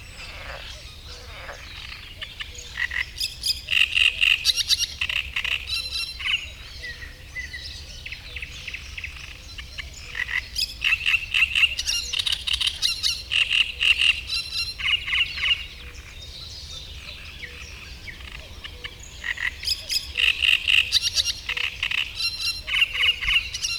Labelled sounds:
Great Reed Warbler (Acrocephalus arundinaceus)
- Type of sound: song